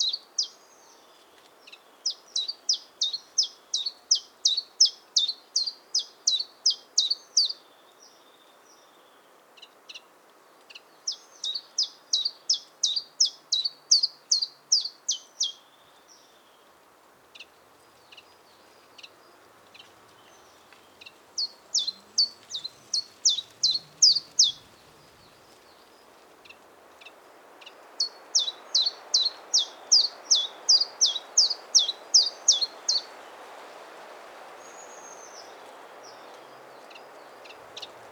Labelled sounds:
Common Chiffchaff (Phylloscopus collybita)
- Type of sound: song